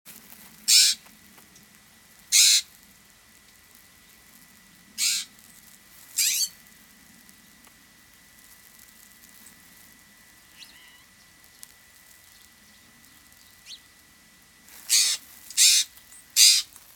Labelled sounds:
California Scrub Jay (Aphelocoma californica)
- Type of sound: alarm call
- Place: Port Townsend, Jefferson County, Washington, United States
- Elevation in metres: 20
- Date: 2021-12-27 10:30
- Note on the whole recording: two birds mobbing a Barred Owl